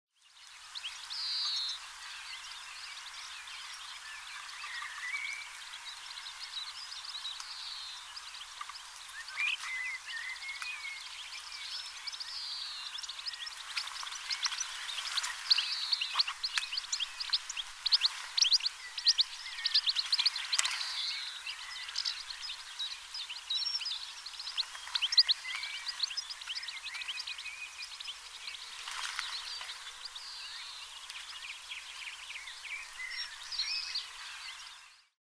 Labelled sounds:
Common Linnet (Linaria cannabina)
- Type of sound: song
- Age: adult
- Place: Udenhout, Tilburg, Noord-Brabant, Netherlands
- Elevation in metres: 10
- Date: 2020-04-18 09:30
- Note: 6 ex